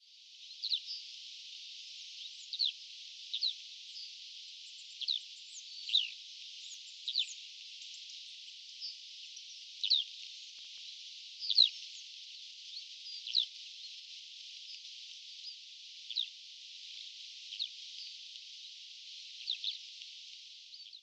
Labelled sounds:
Eurasian Skylark (Alauda arvensis)
- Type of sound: flight call
- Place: Tettnanger Wald FN Bodenseekreis, Germany
- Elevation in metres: 440
- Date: 2014-09-11 12:30